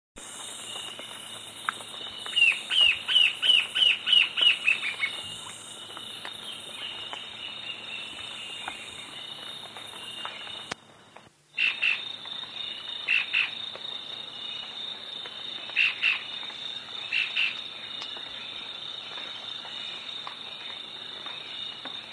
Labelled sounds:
Parker's Antbird (Cercomacroides parkeri)
- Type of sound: call, song
- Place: RNA Reinita Cielo Azul, San Vicente de Chucuri, Santander, Colombia
- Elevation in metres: 1750
- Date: 2007-05-05